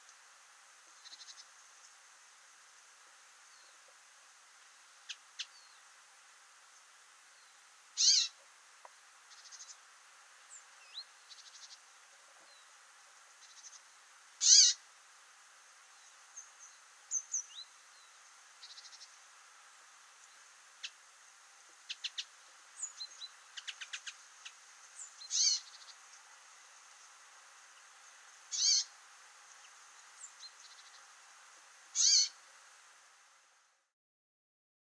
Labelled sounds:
Brambling (Fringilla montifringilla)
- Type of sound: call